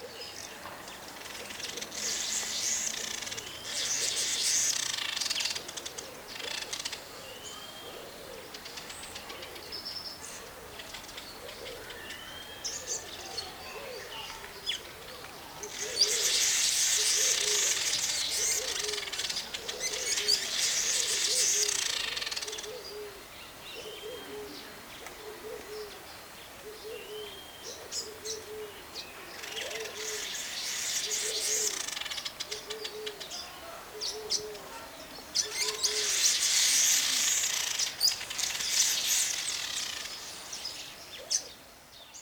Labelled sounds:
Chestnut Weaver (Ploceus rubiginosus)
- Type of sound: song
- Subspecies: rubiginosus
- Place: Hargeisa City, Somaliland, Somalia
- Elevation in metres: 1300
- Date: 2014-04-02 17:00